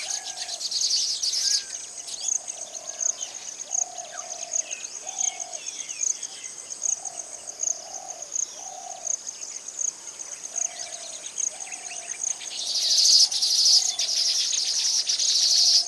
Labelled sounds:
Baya Weaver (Ploceus philippinus)
- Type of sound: call